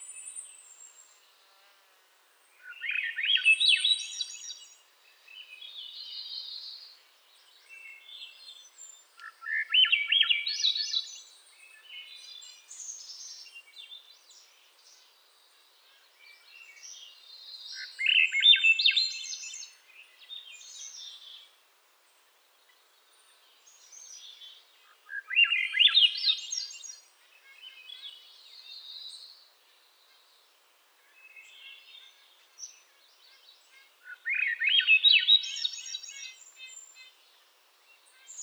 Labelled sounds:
Swainson's Thrush (Catharus ustulatus)
- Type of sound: song